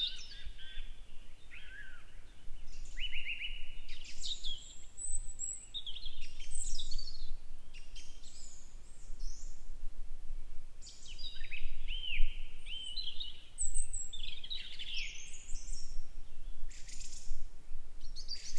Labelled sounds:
Song Thrush (Turdus philomelos)
- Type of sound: song